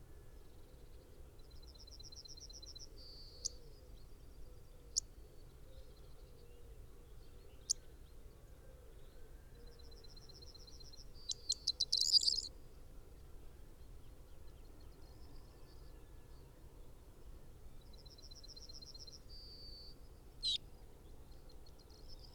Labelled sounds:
Corn Bunting (Emberiza calandra)